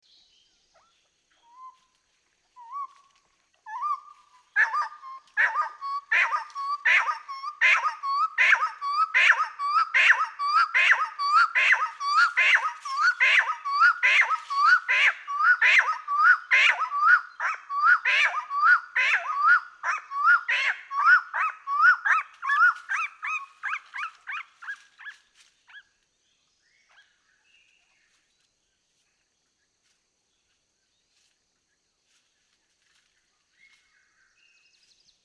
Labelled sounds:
Long-tailed Wood Partridge (Dendrortyx macroura)
- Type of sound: song
- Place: Cerro La Bufa, San Sebastián del Oeste, Jalisco, Mexico
- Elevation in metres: 2500
- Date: 2015-05-26 15:00
- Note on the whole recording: pair duet in response to playback from birds on the ground in tall pine-oak woodland with a fairly open understory